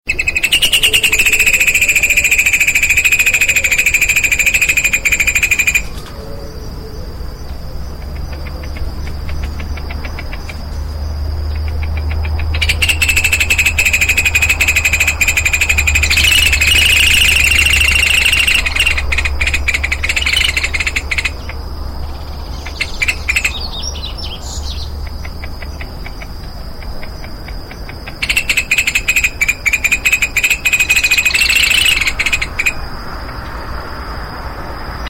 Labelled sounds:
Russet-crowned Crake (Rufirallus viridis)
- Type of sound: song
- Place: Setor Jaó - Goiânia, Goiás, Brazil
- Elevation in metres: 740
- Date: 2009-07-23 07:20
- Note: Área úmida antropizada , poluídas ás margens do Rio Meia-Ponte - Goiânia , Goiás